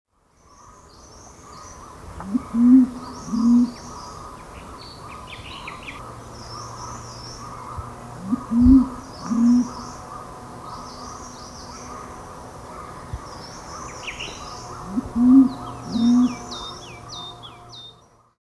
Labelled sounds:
Mountain Imperial Pigeon (Ducula badia)
- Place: Kaeng Krachan, Thailand
- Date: 1997-12-26